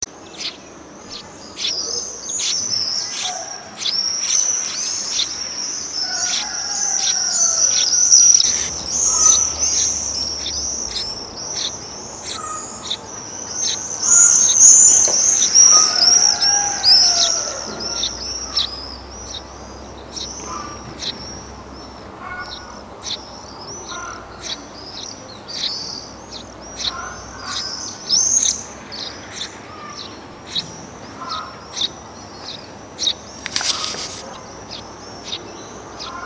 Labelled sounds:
Common Swift (Apus apus)
- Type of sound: flight call
- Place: Kozlovskiy rayon, Chuvashia, Russian Federation
- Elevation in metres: 50
- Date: 2015-07-18 10:30